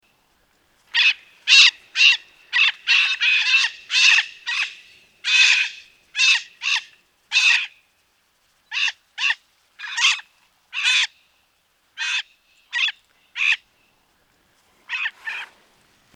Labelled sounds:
Golden-plumed Parakeet (Leptosittaca branickii)
- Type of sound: call
- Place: Acanama, Loja, Ecuador
- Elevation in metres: 3300
- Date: 2013-02-01 09:10
- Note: natural vocalizations; calls from five birds flying over paramo between patches of elfin forest